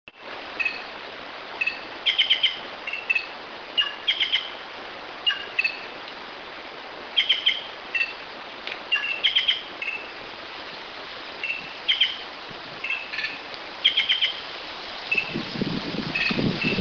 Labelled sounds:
White-naped Jay (Cyanocorax cyanopogon)
- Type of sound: song
- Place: Guarani de Goiás, state of Goiás, Brazil
- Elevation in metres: 650
- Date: 2014-08-17 07:30